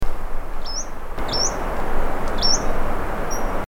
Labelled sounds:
Sichuan Leaf Warbler (Phylloscopus forresti)
- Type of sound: call
- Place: Ganggongling Pass, Jiuzhaigou-Songpan highway, Sichuan, China
- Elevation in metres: 3600
- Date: 2012-05-26 10:30